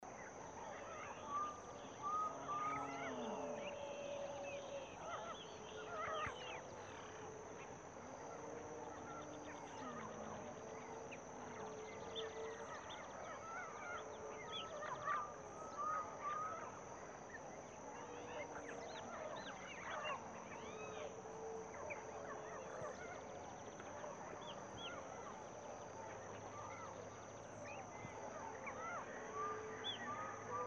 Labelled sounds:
Undulated Tinamou (Crypturellus undulatus)
- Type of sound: call
- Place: Santa Vitória, MG, Brazil
- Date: 2009-12-29 07:25